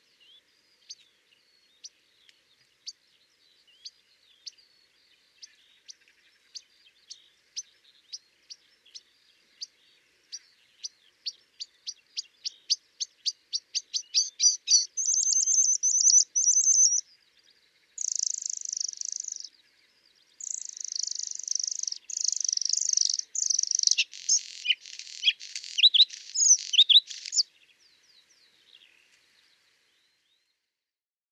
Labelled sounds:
Bluethroat (Luscinia svecica)
- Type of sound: song